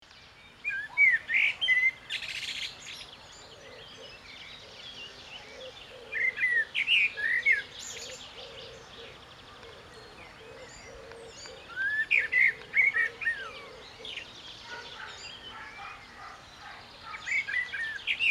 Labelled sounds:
Common Blackbird (Turdus merula)
- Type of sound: song
- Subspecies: merula
- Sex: male
- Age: adult
- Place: Toky, Pidvolochys'kyi district, Ternopil's'ka oblast, Ukraine
- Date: 2020-06-12 20:38